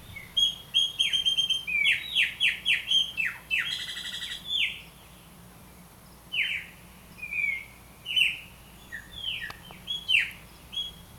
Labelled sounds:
Chopi Blackbird (Gnorimopsar chopi)